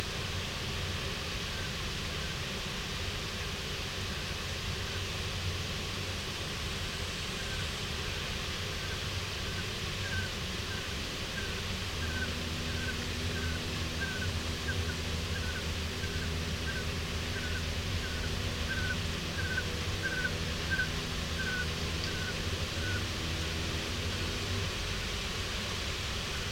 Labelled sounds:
Common Scoter (Melanitta nigra)
- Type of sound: nocturnal flight call
- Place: Schloss Zinzow (near Boldekow), Mecklenburg-Vorpommern, Germany
- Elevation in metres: 20
- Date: 2021-07-14 03:00
- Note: Untypical modulated calls